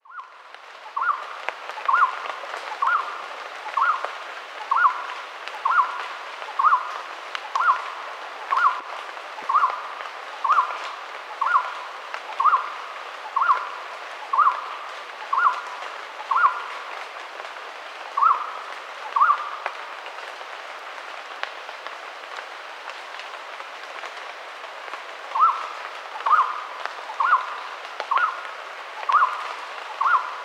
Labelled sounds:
Golden-throated Barbet (Psilopogon franklinii)
- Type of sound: song
- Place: KM37.5 Jeep Track, Doi Inthanon National Park, Thailand
- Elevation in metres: 1700
- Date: 2014-07-09 16:30